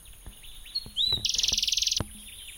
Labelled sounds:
Cinnamon Bracken Warbler (Bradypterus cinnamomeus)
- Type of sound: call, song
- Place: Nyungwe NP, Rwanda
- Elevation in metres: 2400
- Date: 2014-09-02 08:30